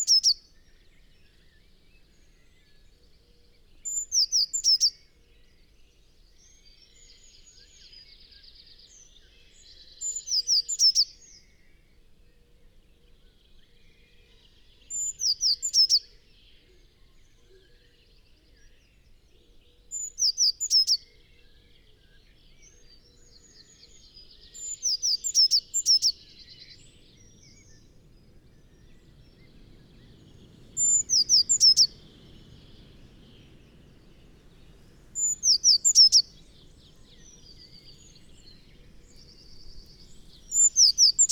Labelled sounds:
Eurasian Blue Tit (Cyanistes caeruleus)
- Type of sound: song